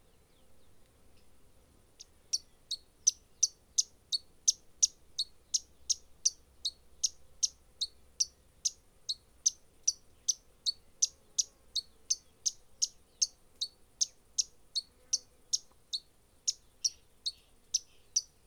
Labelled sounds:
White-vented Violetear (Colibri serrirostris)
- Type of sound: song